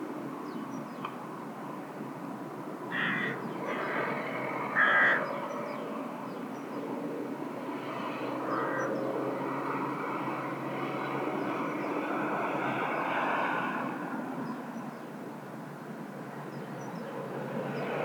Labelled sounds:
Carrion Crow (Corvus corone)
- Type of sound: flight call
- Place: Bobingen / Schwettinger -in Bayern, Germany
- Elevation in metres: 516
- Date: 2022-01-29